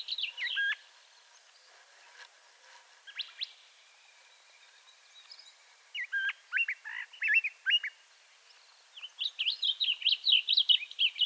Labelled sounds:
Curve-billed Thrasher (Toxostoma curvirostre)